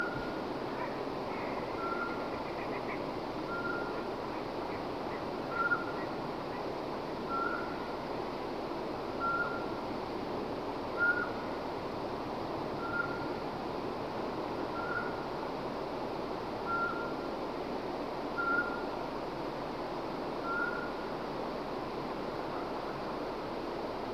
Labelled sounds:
Eurasian Pygmy Owl (Glaucidium passerinum)
- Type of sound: song
- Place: Straumsbukta SNI, Norway
- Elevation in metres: 25
- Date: 2012-02-25 05:30
- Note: Telinga stereo, Zoom H4n